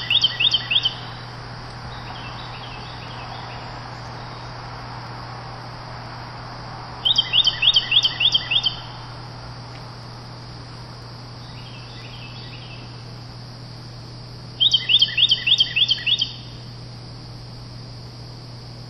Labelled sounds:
Carolina Wren (Thryothorus ludovicianus)
- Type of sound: song